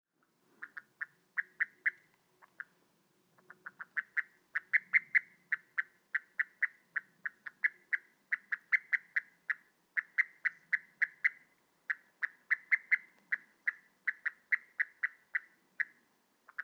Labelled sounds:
European Nightjar (Caprimulgus europaeus)
- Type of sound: alarm call
- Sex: male
- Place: Mohemmet, Skallhult, Brevik Västergötland, Sweden
- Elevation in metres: 200
- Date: 2017-07-10 22:32